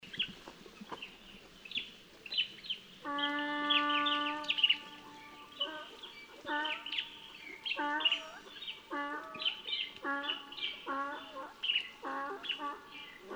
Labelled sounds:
Grey Silky-flycatcher (Ptiliogonys cinereus)
- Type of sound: call
- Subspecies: otofuscus
- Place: Arroyo La Aduana, Álamos, Sonora, Mexico
- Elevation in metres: 600
- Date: 2016-03-20 10:43
- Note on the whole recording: calls from about 50 birds in small flocks flying and, mostly, feeding in trees; wintering (wandering for food) birds; interval altered at 1:34 and 5:40; some breezes at times, distant voices of priceless companions!